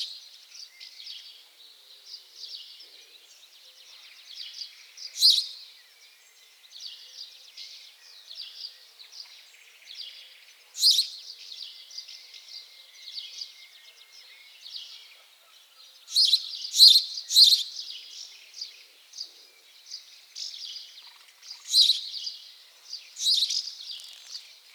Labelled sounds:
House Sparrow (Passer domesticus)
- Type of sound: call